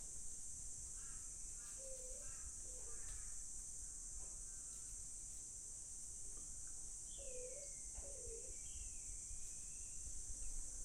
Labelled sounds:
Partridge Pigeon (Geophaps smithii)
- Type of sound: song
- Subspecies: smithii
- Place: Kakadu National Park (near Kakadu), West Arnhem Shire, Northern Territory, Australia
- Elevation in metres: 40
- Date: 2018-10-03 09:00
- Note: Please ignore all Friarbirds in Background. I was playing recordings of those nearby and they were picked up. Pigeon is low pitched "ooooa-oo". This is a brief cut of two lots of the 2 note call, or perhaps it is the song. The only thing I have heard them do. I used an Olympus LS-10 recorder but only the internal mics. Recording from back window of house as birds came in to drink at dripping tap